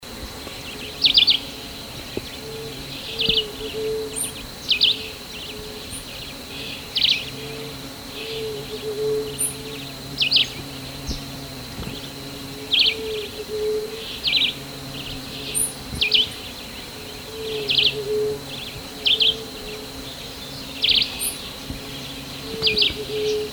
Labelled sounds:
Chivi Vireo (Vireo chivi)
- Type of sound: song
- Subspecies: chivi
- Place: Salta: Gallinato, 1370 m, Argentina
- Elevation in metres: 1370
- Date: 2022-12-31 06:50
- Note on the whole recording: Different (neighboring) individual